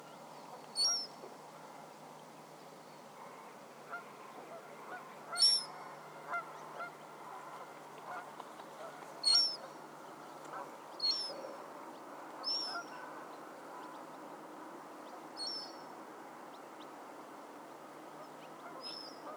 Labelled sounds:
Common Gull (Larus canus)
- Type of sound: begging call
- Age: juvenile
- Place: Umeå stad, Västerbottens län, Sweden
- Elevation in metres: 10
- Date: 2018-08-14 18:00